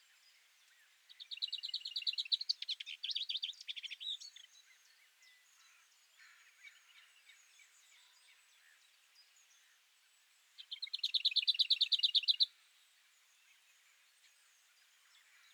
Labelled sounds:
Lesser Whitethroat (Curruca curruca)
- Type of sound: song
- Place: Hensies, Hainaut, Wallonie, Belgium
- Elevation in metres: 20
- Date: 2017-05-02 11:30